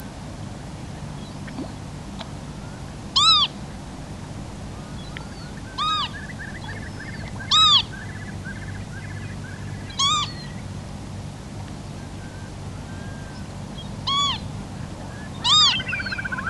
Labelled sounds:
Northern Lapwing (Vanellus vanellus)
- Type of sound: nocturnal flight call
- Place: Ireland (near Ballyvoge), Cork, County Cork, Ireland
- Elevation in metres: 50
- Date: 2021-09-19 02:00